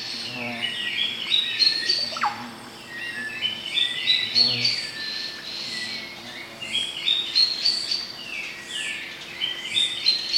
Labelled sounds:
Grey-throated Leaftosser (Sclerurus albigularis)